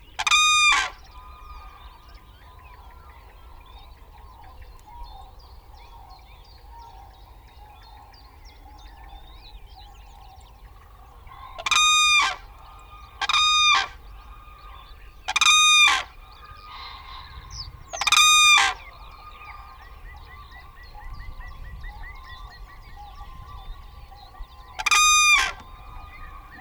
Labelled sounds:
Common Crane (Grus grus)
- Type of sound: song